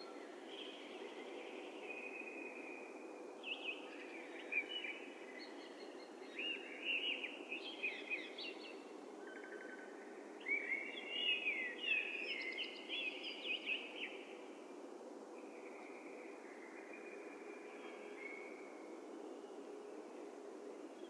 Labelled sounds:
Chinese Blackbird (Turdus mandarinus)
- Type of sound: dawn song